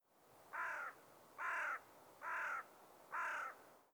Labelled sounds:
Carrion Crow (Corvus corone)
- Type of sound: call
- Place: MONT Route de Wibrin (near Mont-Houffalize), Luxembourg, Wallonie, Belgium
- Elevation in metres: 440
- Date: 2018-11-11 08:02